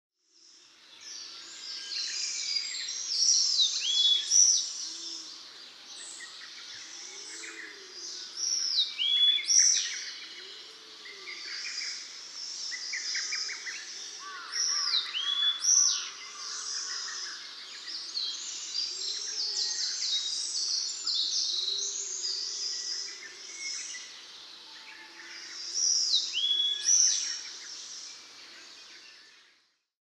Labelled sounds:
Owston's Tit (Sittiparus owstoni)
- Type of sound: song
- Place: Tairo-Ike, Miyakejima, Japan
- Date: 2015-05-22 7:00